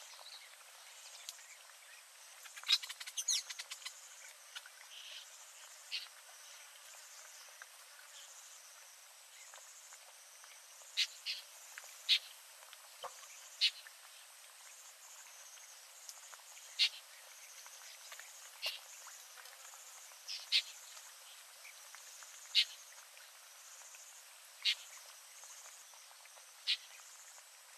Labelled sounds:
Black-headed Weaver (Ploceus melanocephalus)